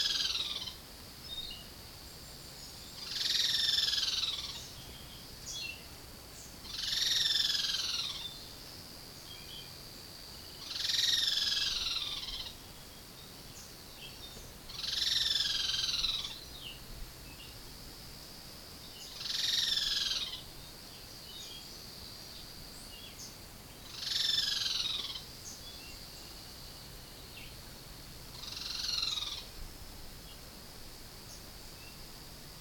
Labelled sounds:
Striped Treehunter (Thripadectes holostictus)
- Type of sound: song